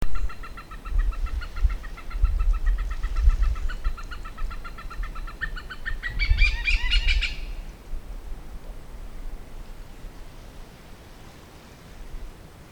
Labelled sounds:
Oriental Pied Hornbill (Anthracoceros albirostris)
- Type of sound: call
- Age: adult
- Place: Bokpyin (near Ma Kyone Galet), Kaw Thaung District, Tanintharyi Region, Myanmar
- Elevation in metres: 50
- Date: 2014-05-07 14:00